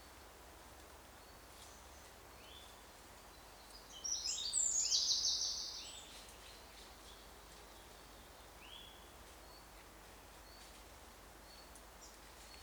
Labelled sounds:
Eurasian Wren (Troglodytes troglodytes)
- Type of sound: song